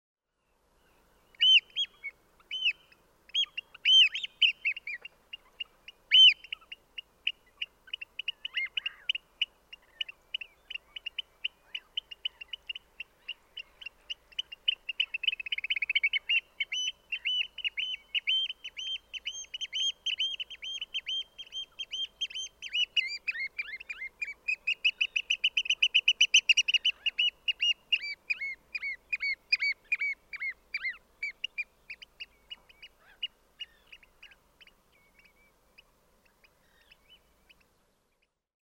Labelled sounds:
Eurasian Oystercatcher (Haematopus ostralegus)
- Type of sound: call
- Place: Walsoorden, Hulst, Zeeland, Netherlands
- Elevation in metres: 0
- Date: 2021-05-01 08:30